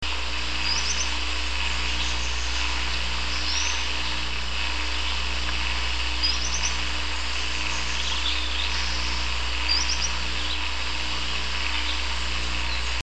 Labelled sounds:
White-lored Tyrannulet (Ornithion inerme)
- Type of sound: song
- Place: Mata de Aldeia, Camaragibe, Pernambuco, Brazil
- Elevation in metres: 80
- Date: 2004-12-04 9:00